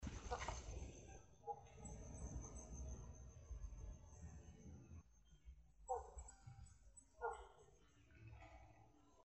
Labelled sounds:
Great Hornbill (Buceros bicornis)
- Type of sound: call
- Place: Verna Industrial Estate Plataeu, India
- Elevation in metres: 130
- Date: 2016-10-24 17:00